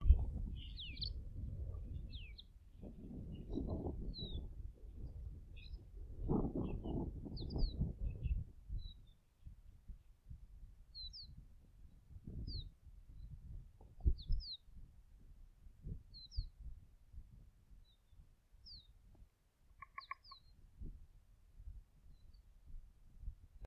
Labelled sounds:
Arabian Lark (Eremalauda eremodites)
- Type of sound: subsong
- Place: AlUla, Al Madinah Province, Saudi Arabia
- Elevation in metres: 950
- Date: 2020-12-31 09:00
- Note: Encountered a flock of 35+ birds at this location. Mostly recorded alarm and flight calls and a little faint singing, as heard here